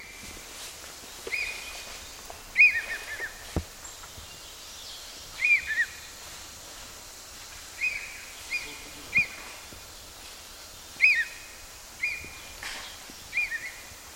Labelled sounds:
Sulawesi Serpent Eagle (Spilornis rufipectus)
- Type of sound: call
- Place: Lore Lindu National Park, Sulawesi, Indonesia
- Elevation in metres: 1900
- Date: 2013-09-28 10:30